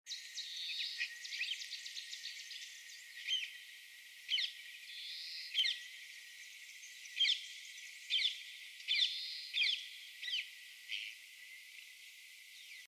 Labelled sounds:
Rose-ringed Parakeet (Psittacula krameri)
- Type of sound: call, flight call
- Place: parque del alamillo, sevilla, andalucía, Spain
- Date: 2015-03-14